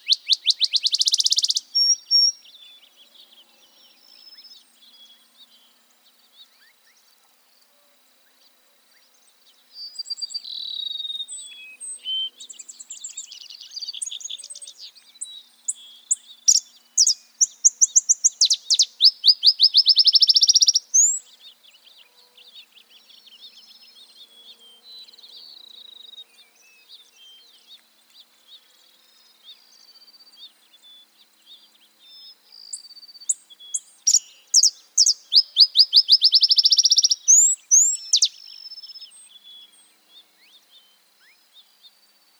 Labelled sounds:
Botteri's Sparrow (Peucaea botterii)
- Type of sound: song